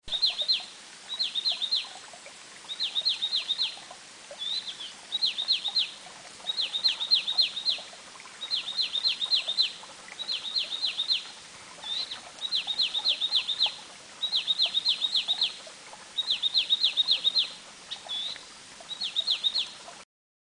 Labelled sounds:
Green Shrike-babbler (Pteruthius xanthochlorus)
- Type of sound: song
- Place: Yaan Shi, Sichuan Sheng, China
- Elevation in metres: 1500
- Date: 2015-03-23 16:00